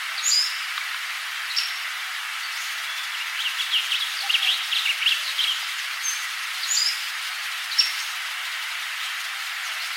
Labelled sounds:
Pacific-slope Flycatcher (Empidonax difficilis)
- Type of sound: song
- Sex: male
- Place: Palo Verde Ecological Reserve, Blythe, Riverside County, California, United States
- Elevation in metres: 90
- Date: 2015-05-19 07:00